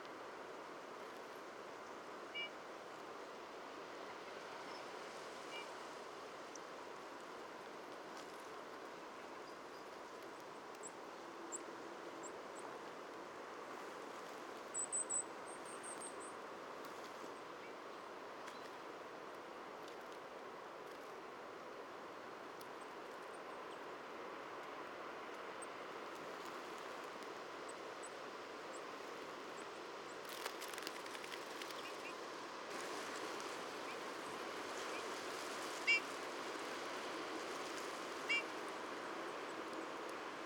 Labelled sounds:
Eurasian Bullfinch (Pyrrhula pyrrhula)
- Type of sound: call